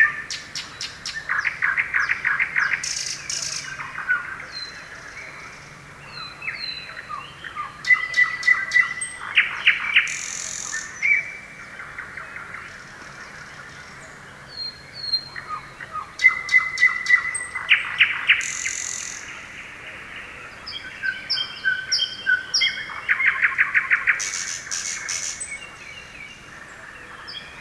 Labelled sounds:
Thrush Nightingale (Luscinia luscinia)
- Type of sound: song